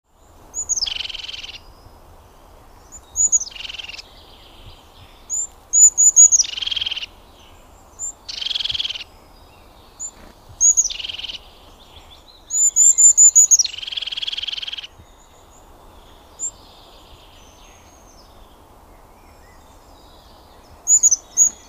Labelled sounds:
European Crested Tit (Lophophanes cristatus)
- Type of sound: call, song
- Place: Viernheimer Heide, Germany
- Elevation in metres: 98
- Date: 2010-04-05 11:10